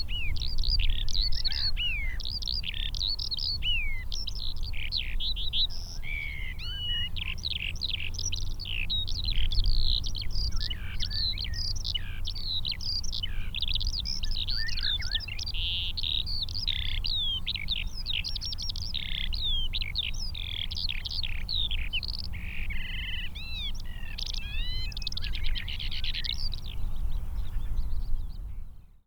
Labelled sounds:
Eurasian Skylark (Alauda arvensis)
- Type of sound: song